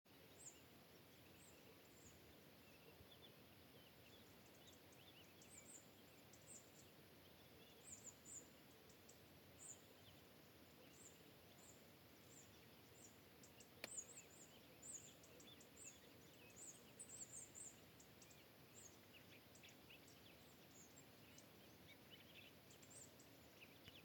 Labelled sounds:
Hawfinch (Coccothraustes coccothraustes)
- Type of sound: alarm call, flight call
- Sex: female, male
- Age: adult
- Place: San Giovanni in Fiore, Province of Cosenza, Calabria, Italy
- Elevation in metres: 750
- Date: 2024-01-05 16:07